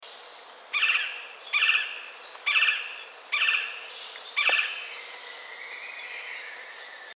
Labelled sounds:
Black-cheeked Woodpecker (Melanerpes pucherani)
- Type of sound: song
- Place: 4 km southwest of La Joya de Santa María, Oaxaca, Mexico
- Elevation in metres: 190
- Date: 2015-04-01 17:21